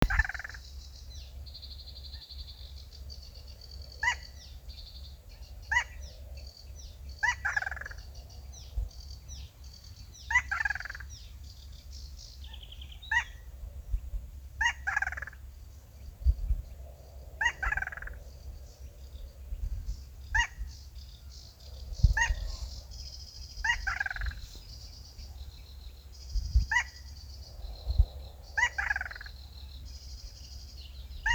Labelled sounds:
Little Crake (Zapornia parva)
- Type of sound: song
- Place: Värstamaden, Kvismaren, Örebro Municipality, Örebro län, Sweden
- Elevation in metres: 20
- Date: 2020-05-26 23:50
- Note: This bird was originally singing the so called female sound, but after a while it start sounding more and more like a classic male, and was mixing bith sounds